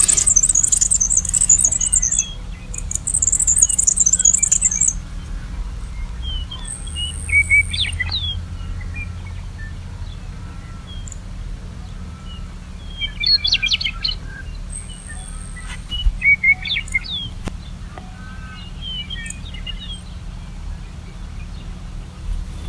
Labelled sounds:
Grasshopper Sparrow (Ammodramus savannarum)
- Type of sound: call, song
- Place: Hwy. 89 at milepost 282, Peeples Valley, Yavapai County, Arizona, United States
- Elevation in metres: 1400
- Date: 2017-08-07 06:00